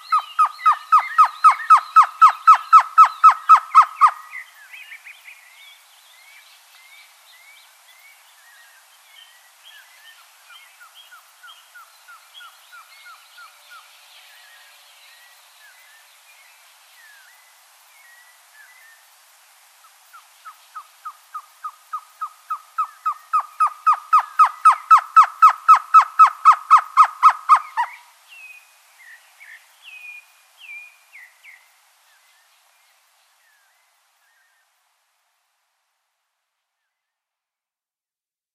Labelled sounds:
Surucua Trogon (Trogon surrucura)
- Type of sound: song